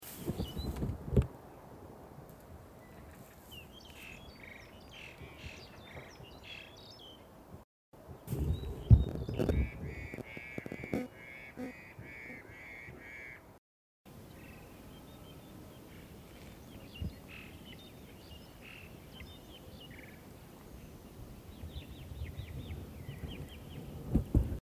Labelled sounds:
Black-collared Starling (Gracupica nigricollis)
- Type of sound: song
- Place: Wuhan, Hubei, China
- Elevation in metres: 20
- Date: 2023-01-07 13:00